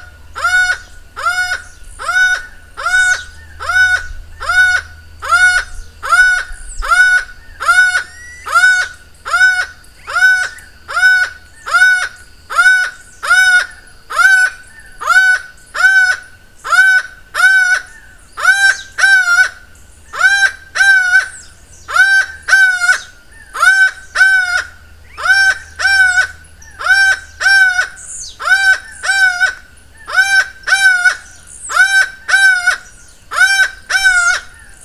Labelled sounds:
Laughing Falcon (Herpetotheres cachinnans)
- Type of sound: song